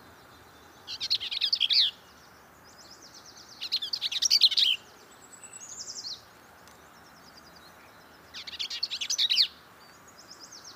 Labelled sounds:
Bell's Vireo (Vireo bellii)